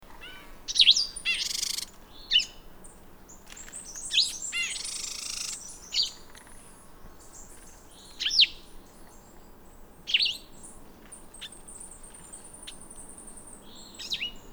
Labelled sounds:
Yellow-winged Vireo (Vireo carmioli)
- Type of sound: call, song
- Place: Providencia Road, Cerro de la Muerte, San Jose, Costa Rica
- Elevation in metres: 2900
- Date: 2011-02-06 10:00